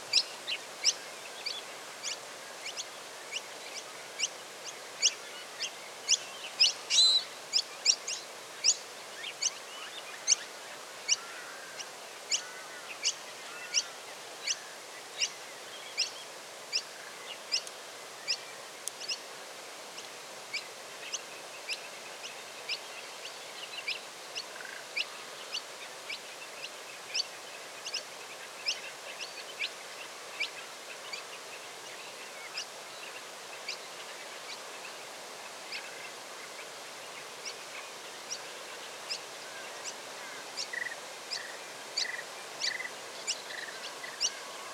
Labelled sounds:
Yellow-throated Miner (Manorina flavigula)
- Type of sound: call